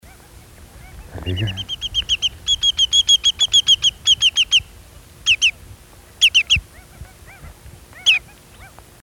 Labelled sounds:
Lesser Yellowlegs (Tringa flavipes)
- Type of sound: flight call
- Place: Laguna Larga, Jujuy, Argentina
- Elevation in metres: 3880
- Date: 2009-03-20
- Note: Tape ref. B 26-28